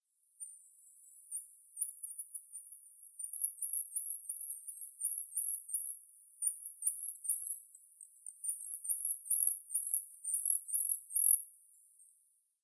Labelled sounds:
Eurasian Blue Tit (Cyanistes caeruleus)
- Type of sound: call
- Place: Riesewohld, Dithmarschen, Schleswig-Holstein, Germany
- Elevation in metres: 35
- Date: 2012-03-23
- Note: in mixed forest. Sound trapped and strongly filtered. Compare XC72814!